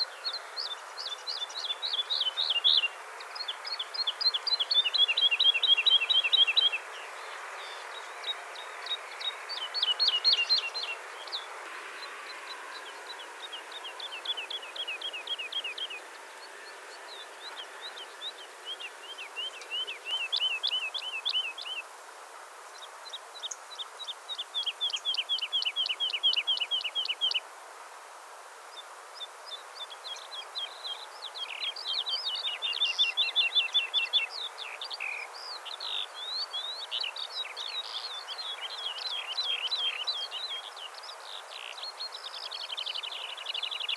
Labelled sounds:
Woodlark (Lullula arborea)
- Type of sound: song